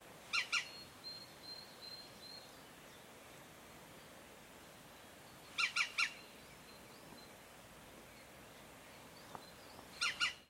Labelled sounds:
European Green Woodpecker (Picus viridis)
- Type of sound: call
- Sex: male
- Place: Opština Kolašin, Montenegro
- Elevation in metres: 900
- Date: 2017-04-27 11:30